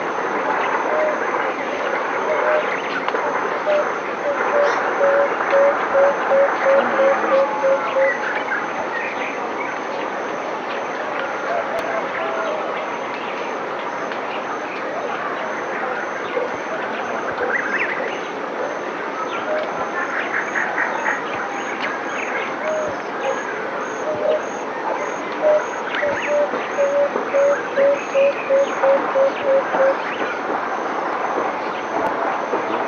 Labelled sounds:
Blue-spotted Wood Dove (Turtur afer)
- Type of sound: song
- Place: Oke-Eri/Ogbogbo, Ijebu ode, Ogun State, Nigeria
- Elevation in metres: 120
- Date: 2018-01-30 07:30
- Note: two strophes of song